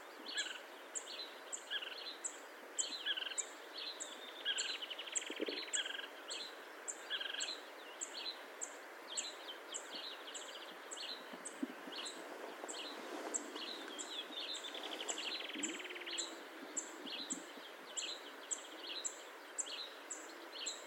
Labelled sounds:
Tschudi's Tapaculo (Scytalopus acutirostris)
- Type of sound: song